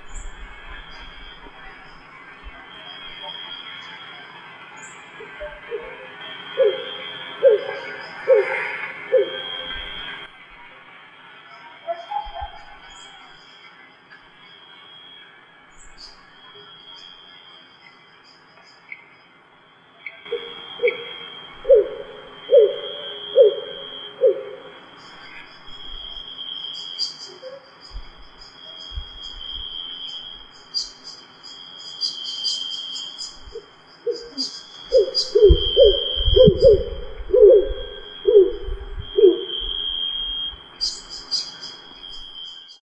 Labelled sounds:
Mottled Owl (Strix virgata)
- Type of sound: song